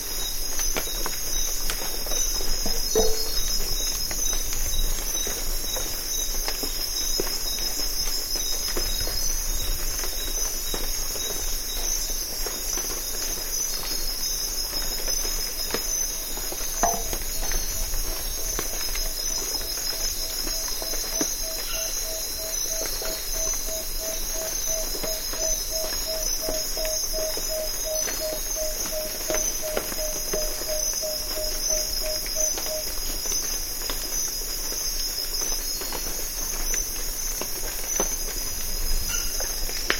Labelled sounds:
Tawny-bellied Screech Owl (Megascops watsonii)
- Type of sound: song